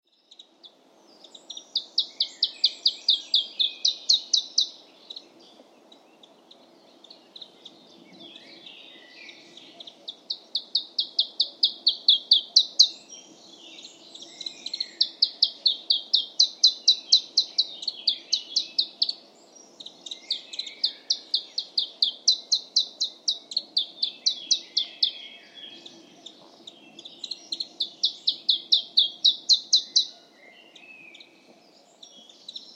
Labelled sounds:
Iberian Chiffchaff (Phylloscopus ibericus)
- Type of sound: song
- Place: Alto das Rabadeiras, Forcarei, Galicia, Spain
- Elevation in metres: 700
- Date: 2022-05-01 13:00
- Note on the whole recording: Sttutering undecided song- plastic song